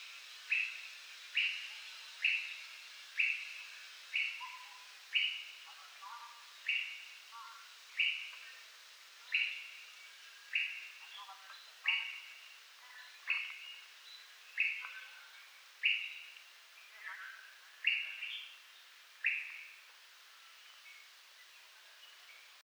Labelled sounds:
Swainson's Thrush (Catharus ustulatus)
- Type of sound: call